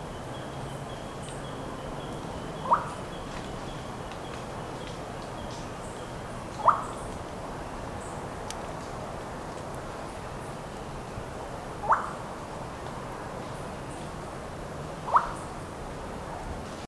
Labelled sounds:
Black-throated Huet-huet (Pteroptochos tarnii)
- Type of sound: call